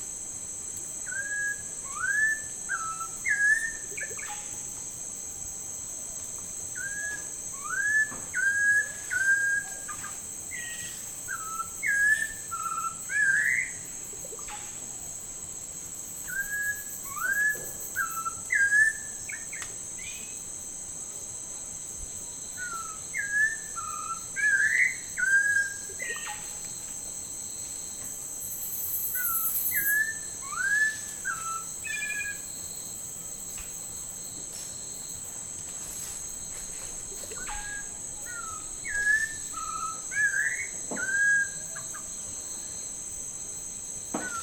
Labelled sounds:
Varzea Thrush (Turdus sanchezorum)
- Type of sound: song